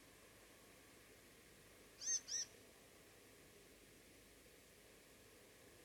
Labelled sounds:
Fieldfare (Turdus pilaris)
- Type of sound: nocturnal flight call
- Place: Plaça Vila VNG - Catalunya, Spain
- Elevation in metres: 20
- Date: 2020-03-28 00:15